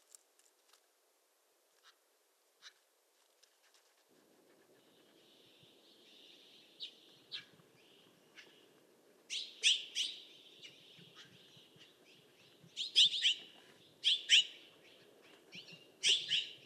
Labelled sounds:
Mexican Jay (Aphelocoma wollweberi)
- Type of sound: call